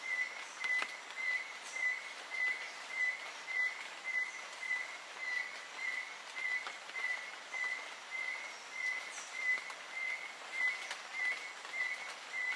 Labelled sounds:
Black-crowned Antpitta (Pittasoma michleri)
- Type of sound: song